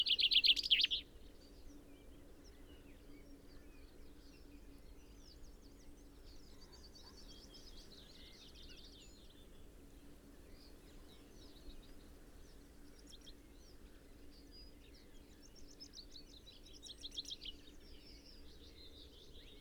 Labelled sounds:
Common Chaffinch (Fringilla coelebs)
- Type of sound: song
- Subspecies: coelebs
- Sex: male
- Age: adult
- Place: Ryedale District (near Helperthorpe), North Yorkshire, England, United Kingdom
- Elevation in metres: 80
- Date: 2020-04-26 06:53
- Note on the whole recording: Chaffinch song ... dpa 4060s in parabolic on tripod to MixPre3 ... not edited ... background noise